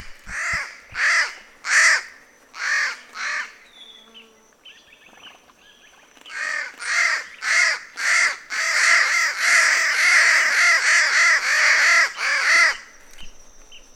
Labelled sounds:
Hispaniolan Palm Crow (Corvus palmarum)
- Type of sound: call
- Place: Lago Enriquillo, Independencia, Dominican Republic
- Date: 2012-03-19
- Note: Calls coming from a flock of 7 birds